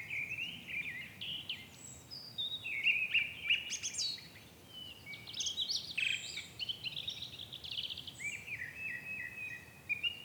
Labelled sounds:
Song Thrush (Turdus philomelos)
- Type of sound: song